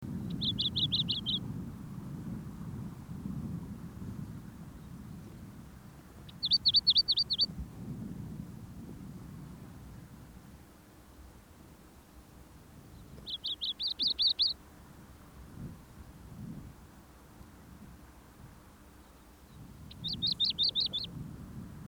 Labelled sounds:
Sulphur-bellied Warbler (Phylloscopus griseolus)
- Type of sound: song
- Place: Gaish, Kosmostantsia, Ile Alatau State National Park, Kazakhstan
- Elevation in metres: 3000
- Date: 2007-05-15